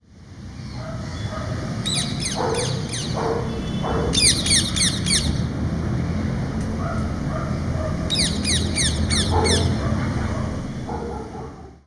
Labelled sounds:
Rose-ringed Parakeet (Psittacula krameri)
- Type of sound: call
- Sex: male
- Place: Kathmandu, Bagmati, Central Development Region, Nepal
- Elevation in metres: 1300
- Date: 2019-07-31 04:00